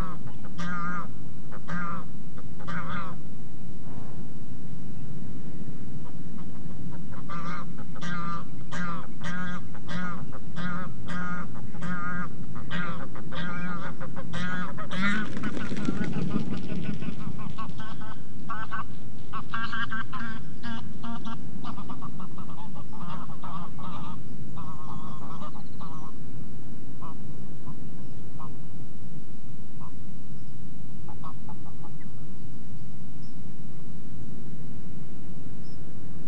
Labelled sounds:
Greylag Goose (Anser anser)
- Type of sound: flight call